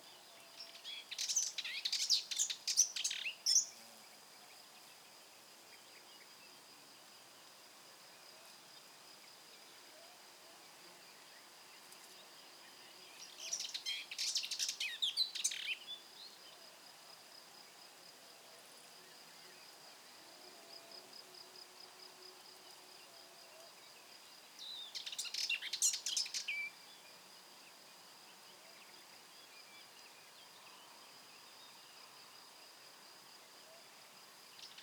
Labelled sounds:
Eastern Subalpine Warbler (Curruca cantillans)